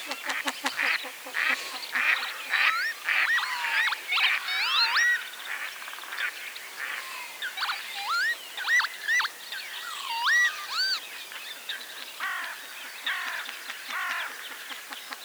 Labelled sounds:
Northern Lapwing (Vanellus vanellus)
- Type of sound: duet, flight call, song
- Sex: female, male
- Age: adult
- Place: Egelsee S near Hofstetten, Landsberg, Oberbayern, Bayern, Germany
- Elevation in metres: 650
- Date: 2012-03-18 07:03
- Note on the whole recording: a pair of Northern Lapwings courts above the meadows and maize fields behind the Egelsee, amidst the morning songs of the birds all around